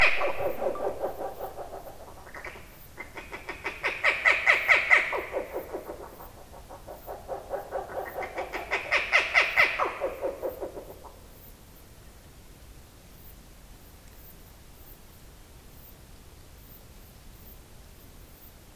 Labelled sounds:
Rufous-legged Owl (Strix rufipes)
- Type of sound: call
- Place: Altos de Lircay NP, Chile
- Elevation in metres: 1200
- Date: 2015-03-11 21:16
- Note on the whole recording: Vocalizations by two birds in an area of native beech forest. Equipment: Olympus LS-10 and a Sennheiser MKE-400. Modifications to the file: none